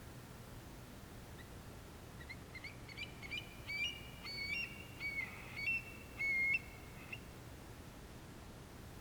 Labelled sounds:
Eurasian Stone-curlew (Burhinus oedicnemus)
- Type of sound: flight call
- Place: Presly, Cher, Centre-Val de Loire, France
- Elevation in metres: 200
- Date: 2021-04-09 02:30
- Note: Hello, I think about a Burhinus oedicnemus, but it would be my first one : could someone confirm this (or not...) ?